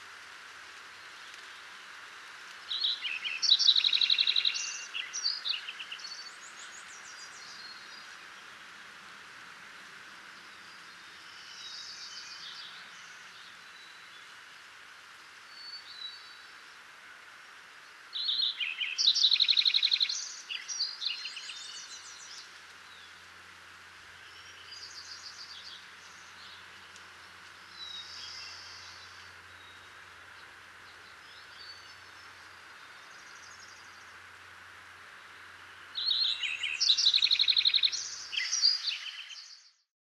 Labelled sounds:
Lincoln's Sparrow (Melospiza lincolnii)
- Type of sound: song